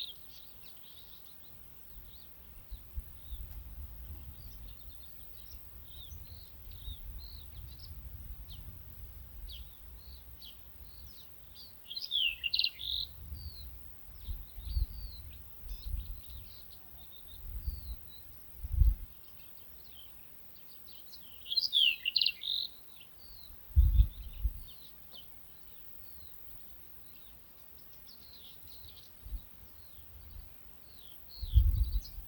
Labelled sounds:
Black-headed Bunting (Emberiza melanocephala)
- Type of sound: song